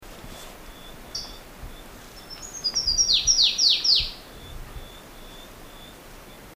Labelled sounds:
Flavescent Warbler (Myiothlypis flaveola)
- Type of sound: song
- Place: Ilha Paraíso, Jaguaripe, Bahia, Brazil
- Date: 2009-08-18 9:25